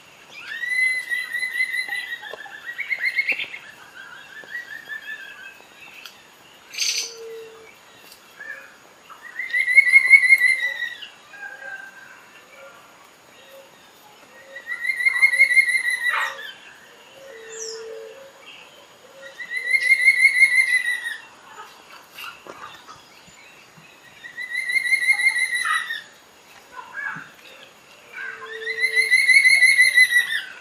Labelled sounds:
Red-billed Scythebill (Campylorhamphus trochilirostris)
- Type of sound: song
- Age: adult
- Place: Reserva do Setor Sítio de Recreio Caraíbas-Goiânia, Goiás, Brazil
- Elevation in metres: 750
- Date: 2020-03-29 9:38